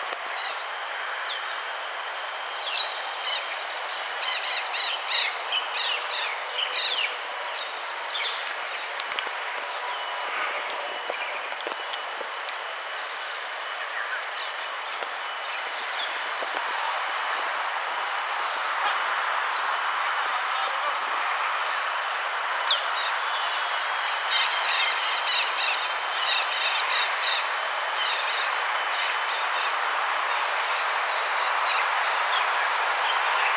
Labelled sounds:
Long-tailed Parakeet (Psittacula longicauda)
- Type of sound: flight call